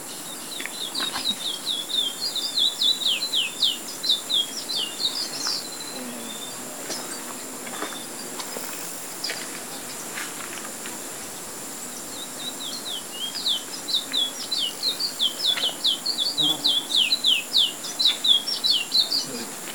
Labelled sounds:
Olive-crowned Yellowthroat (Geothlypis semiflava)
- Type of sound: song
- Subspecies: bairdi
- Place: Changuinola, Changuinola, Provincia de Bocas del Toro, Panama
- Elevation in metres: 10
- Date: 2019-07-12 10:30